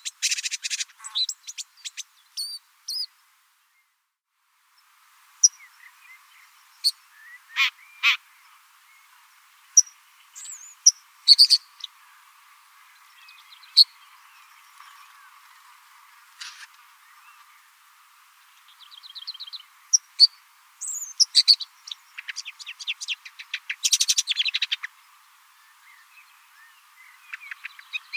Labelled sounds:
Red-backed Shrike (Lanius collurio)
- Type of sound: song